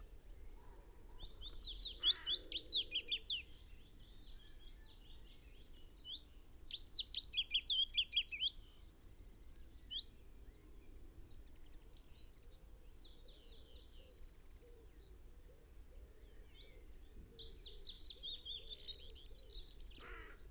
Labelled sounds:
Willow Warbler (Phylloscopus trochilus)
- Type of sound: song
- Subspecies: trochilus
- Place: Ryedale District, (near West Lutton), North Yorkshire, England, United Kingdom
- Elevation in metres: 100
- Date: 2020-04-11 07:08